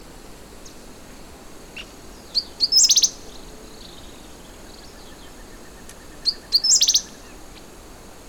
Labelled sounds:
Cabanis's Wren (Cantorchilus modestus)
- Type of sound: song
- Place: Boca del Cielo, Chiapas, Mexico
- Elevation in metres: 0
- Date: 2001-03-17 10:30
- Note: ID certainty 100%. (Archiv. tape 123 side B track 43 seq. A)